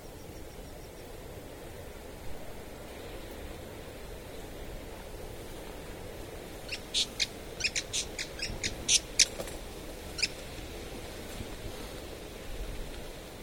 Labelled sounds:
Hooded Visorbearer (Augastes lumachella)
- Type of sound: song